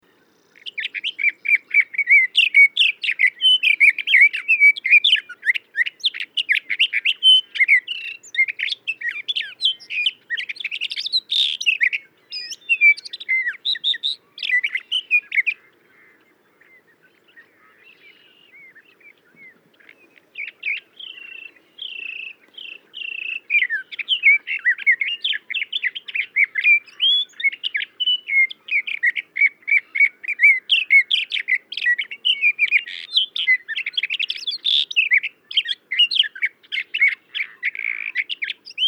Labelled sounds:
Sage Thrasher (Oreoscoptes montanus)
- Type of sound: song
- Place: Beckwourth, Plumas County, California, United States
- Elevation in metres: 1500
- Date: 2016-05-14 05:59